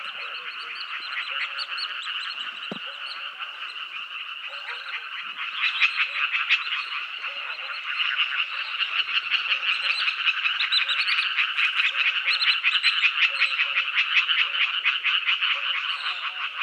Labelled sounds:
Wood Sandpiper (Tringa glareola)
- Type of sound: flight call
- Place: Rogliano, Haute-Corse, Corse, France
- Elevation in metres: 0
- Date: 2019-04-11 21:00